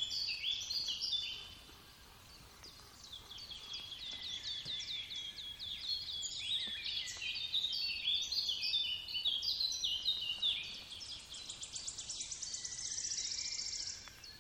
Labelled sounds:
Eurasian Blackcap (Sylvia atricapilla)
- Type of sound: song